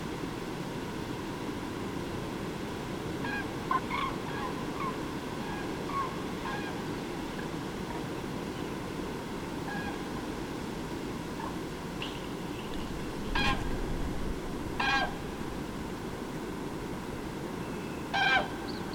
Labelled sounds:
Common Crane (Grus grus)
- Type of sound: call, flight call
- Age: juvenile
- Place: Preux-au-Bois, Nord, Hauts-de-France, France
- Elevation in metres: 150
- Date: 2018-10-28 21:07